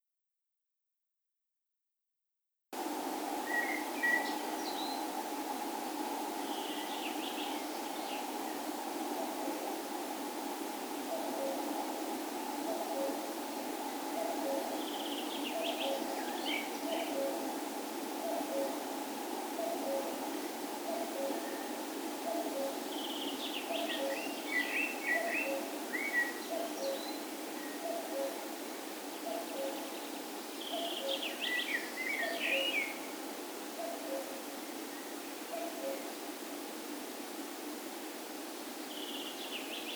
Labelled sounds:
Common Cuckoo (Cuculus canorus)
- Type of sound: song